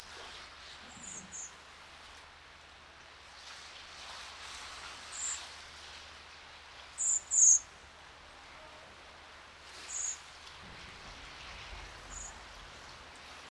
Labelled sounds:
Common Blackbird (Turdus merula)
- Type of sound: flight call
- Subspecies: merula
- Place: North Sea, offshore, Germany
- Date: 2017-03-08